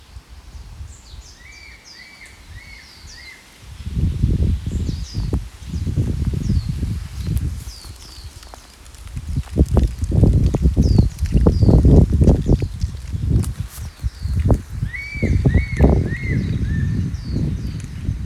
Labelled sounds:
Crested Serpent Eagle (Spilornis cheela)
- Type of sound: call, flight call
- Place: Xinglong Tropical Garden, Wanning, Hainan, China
- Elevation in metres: 70
- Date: 2023-02-12 12:00